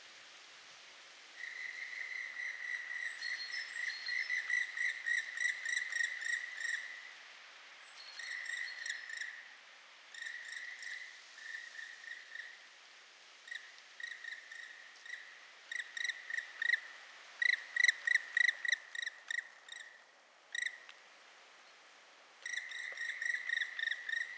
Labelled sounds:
Black Woodpecker (Dryocopus martius)
- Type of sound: alarm call, call, flight call
- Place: Le Val-Larrey, Côte-d'Or, Bourgogne-Franche-Comté, France
- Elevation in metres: 320
- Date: 2023-02-06 09:10
- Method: in the hand